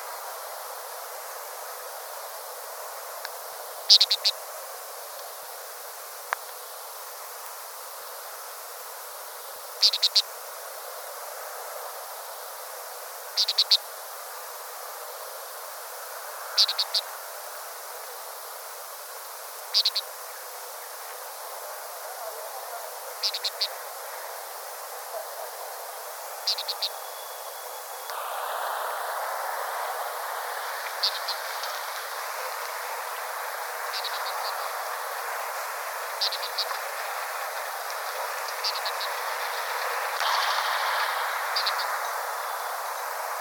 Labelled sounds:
Antillean Nighthawk (Chordeiles gundlachii)
- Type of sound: call